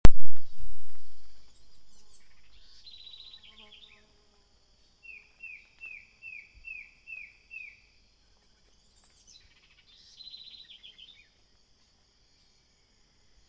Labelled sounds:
Black-headed Antbird (Percnostola rufifrons)
- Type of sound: song
- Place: Presidente Figueredo, Brazil
- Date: 2009-04-12
- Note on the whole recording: track T2023